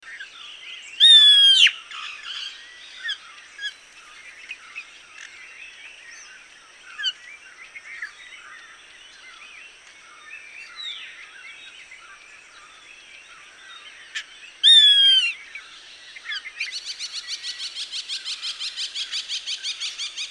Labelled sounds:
Lesser Yellownape (Picus chlorolophus)
- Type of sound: call
- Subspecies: wellsi
- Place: Kitulgala, Sri Lanka
- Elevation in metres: 80
- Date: 2014-03-27 17:40
- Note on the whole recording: natural vocalization; calls from a male bird perched near the top of a lone tall tree in a tea plantation, adjacent to patchy secondary forest